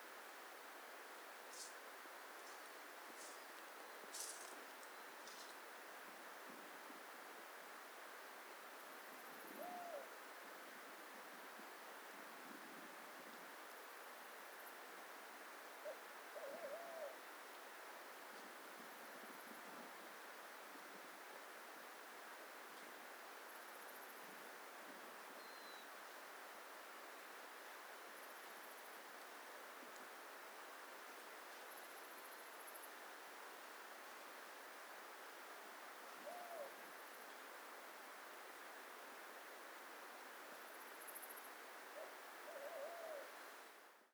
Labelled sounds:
Tawny Owl (Strix aluco)
- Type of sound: song